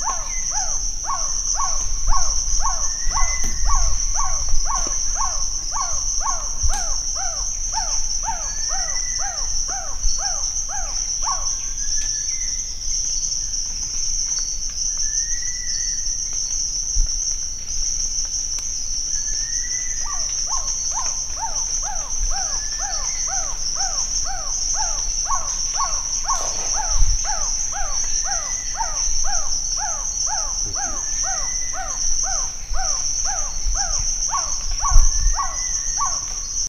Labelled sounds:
Black-tailed Trogon (Trogon melanurus)
- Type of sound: song